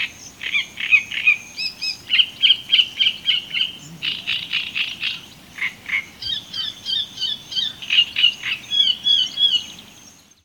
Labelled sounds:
Great Reed Warbler (Acrocephalus arundinaceus)
- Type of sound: song